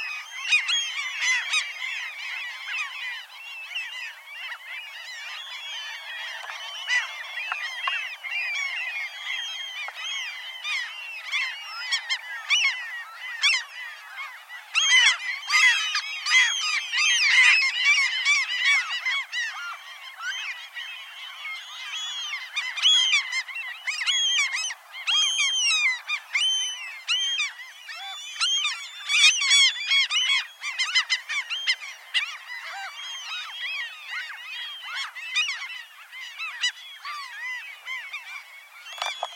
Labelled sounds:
Common Gull (Larus canus)